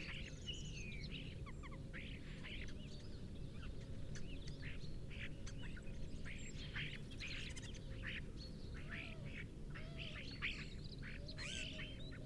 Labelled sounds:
Common Starling (Sturnus vulgaris)